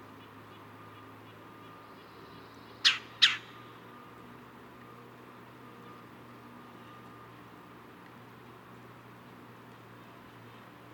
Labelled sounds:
Red-bellied Woodpecker (Melanerpes carolinus)
- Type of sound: call